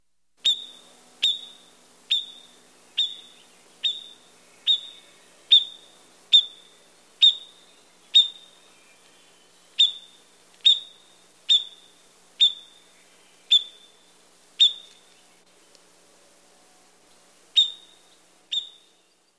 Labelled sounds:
Spotted Sandpiper (Actitis macularius)
- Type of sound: alarm call
- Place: Peace River C (near Charlie Lake), Peace River, British Columbia, Canada
- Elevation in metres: 700
- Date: 1986-07-06 17:00
- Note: /Users/peterward/Desktop/Sony ECM19B mic, 18 in parabola with Marantz cassette deck.pdf Great Horned Owl was present, causing Spotted Sandpiper to be alarmed